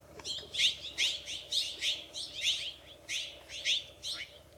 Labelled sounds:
Mexican Jay (Aphelocoma wollweberi)
- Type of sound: call
- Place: Madera Canyon, Santa Cruz Co., Arizona, United States
- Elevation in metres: 893
- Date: 2011-05-21